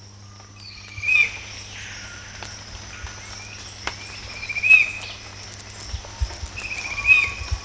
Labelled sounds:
Spot-winged Antshrike (Pygiptila stellaris)
- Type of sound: song
- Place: Cocha Cashu Biological Station, Manu National Park, Peru
- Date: 2001-09-06
- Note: series of songs. Habitat: Evergreen lowland forest, Flood plain forest. Ref: CC6A371